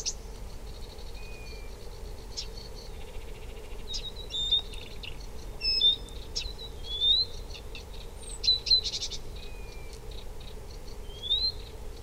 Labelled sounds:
Blyth's Reed Warbler (Acrocephalus dumetorum)